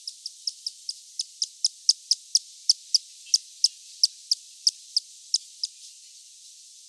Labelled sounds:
Mexican Sheartail (Doricha eliza)
- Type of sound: call
- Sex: male
- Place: restaurant Chiquila, Mexico
- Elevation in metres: 0
- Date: 2016-08-19 12:30